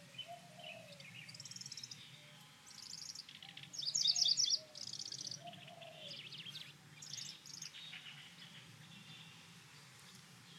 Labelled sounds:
Pallas's Grasshopper Warbler (Helopsaltes certhiola)
- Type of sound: subsong